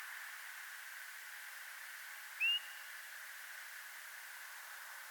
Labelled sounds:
Swainson's Thrush (Catharus ustulatus)
- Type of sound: nocturnal flight call
- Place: Selwyn (near Harcourt), Peterborough County, Ontario, Canada
- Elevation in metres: 260
- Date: 2021-06-01 4:21